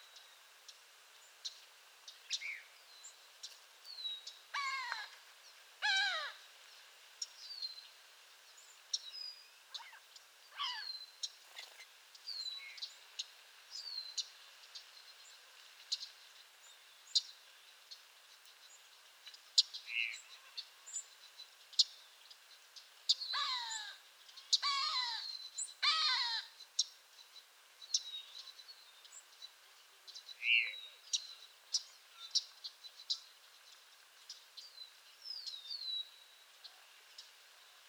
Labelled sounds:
Cooper's Hawk (Accipiter cooperii)
- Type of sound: call